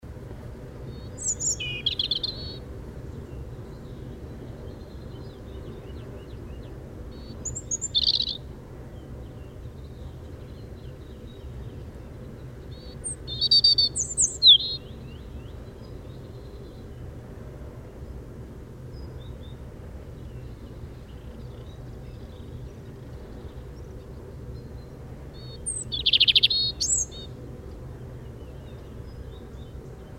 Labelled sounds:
European Robin (Erithacus rubecula)
- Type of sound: song
- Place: Garrigues (near Bellaguarda), Lleida, Catalunya, Spain
- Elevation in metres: 600
- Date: 2024-04-01 09:30